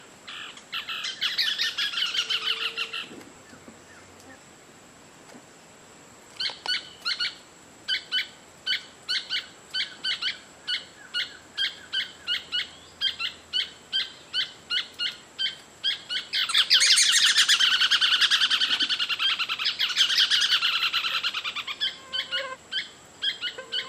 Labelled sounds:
Rusty-backed Spinetail (Cranioleuca vulpina)
- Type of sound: duet, song
- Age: adult
- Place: Mata azul - Mundo Novo, Goiás, Brazil
- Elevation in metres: 280
- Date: 2024-05-03 11:32
- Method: in the hand